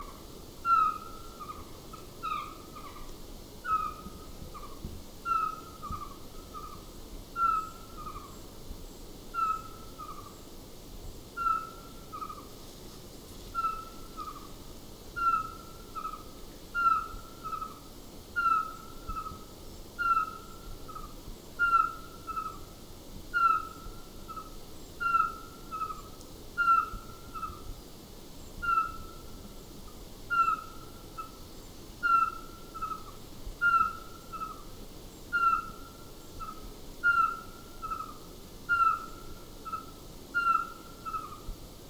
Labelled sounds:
Eurasian Pygmy Owl (Glaucidium passerinum)
- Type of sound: song
- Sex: male
- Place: Saint-Julien-en-Beauchêne, Hautes-Alpes, Provence-Alpes-Côte d'Azur, France
- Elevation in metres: 1300
- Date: 2015-12-11 16:00